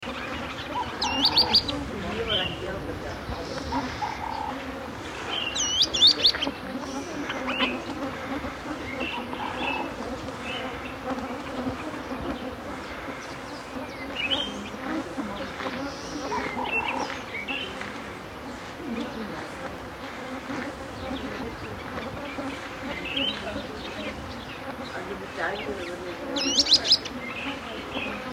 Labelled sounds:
White-backed Mousebird (Colius colius)
- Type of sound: song
- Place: Augrabies Falls National Park, Northern Cape, South Africa
- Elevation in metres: 553
- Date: 2003-09-18